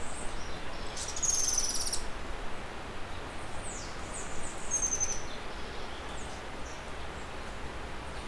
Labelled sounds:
White-throated Hummingbird (Leucochloris albicollis)
- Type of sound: flight call
- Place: Engenho da Serra, Itamonte, Minas Gerais, Brazil
- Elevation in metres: 1400
- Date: 2019-07-31 07:25